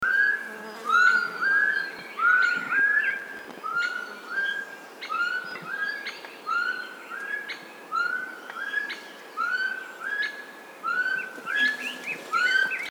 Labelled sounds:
Sichuan Partridge (Arborophila rufipectus)
- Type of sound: call
- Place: Laojunshan NP, Yibin, Sichuan, China
- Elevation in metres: 1450
- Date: 2013-05-22 15:40
- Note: This is a portion of the long call - here it seems to be a duet. Unfortunately the beginning and end were not recorded for technical reasons